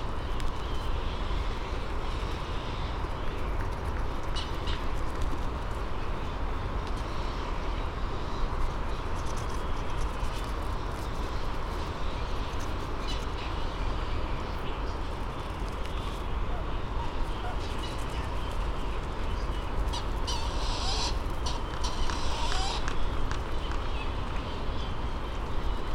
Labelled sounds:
Bonin Petrel (Pterodroma hypoleuca)